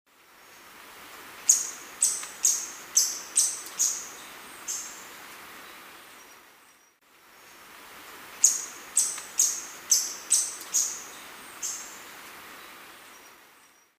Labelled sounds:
Scaly-throated Foliage-gleaner (Anabacerthia variegaticeps)
- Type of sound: flight call
- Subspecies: temporalis
- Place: Esmeraldas: Río Negro Chico, S of Alto Tambo, Ecuador
- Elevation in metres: 1100